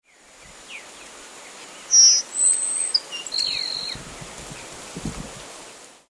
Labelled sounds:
Grassland Sparrow (Ammodramus humeralis)
- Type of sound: song
- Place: Reserva Natural Cauquitá, Colombia
- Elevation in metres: 1100
- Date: 2019-02-16 12:30